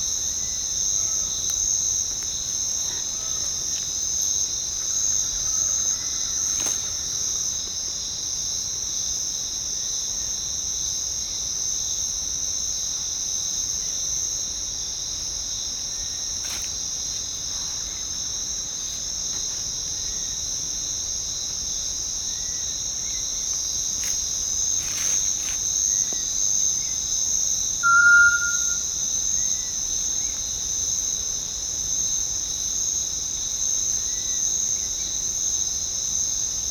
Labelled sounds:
Thicket Tinamou (Crypturellus cinnamomeus)
- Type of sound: song